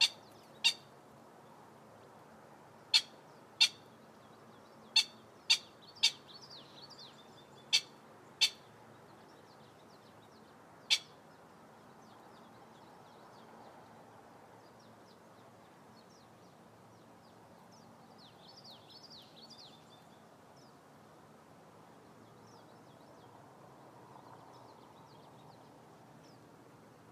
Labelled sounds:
Ridgway's Rail (Rallus obsoletus)
- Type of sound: call